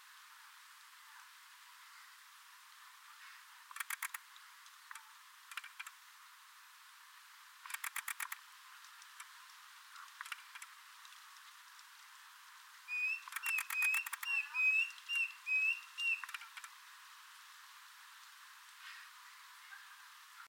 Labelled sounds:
Klaas's Cuckoo (Chrysococcyx klaas)
- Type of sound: song